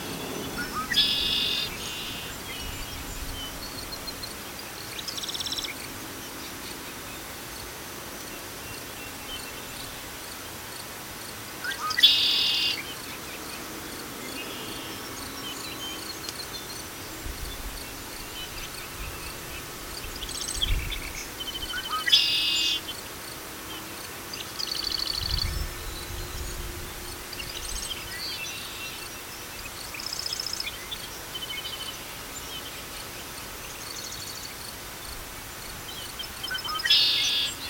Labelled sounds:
Red-winged Blackbird (Agelaius phoeniceus)
- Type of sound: song
- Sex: male
- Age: adult
- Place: Hawk Rise Sanctuary (near Linden), Union County, New Jersey, United States
- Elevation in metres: 0
- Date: 2020-07-11 08:00